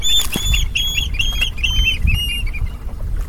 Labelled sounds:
Water Thick-knee (Burhinus vermiculatus)
- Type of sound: alarm call
- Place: Dunga Bay, Kisumu, Kenya
- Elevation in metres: 1140
- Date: 2010-09-07 11:52
- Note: several birds on jetty, calling as boat approached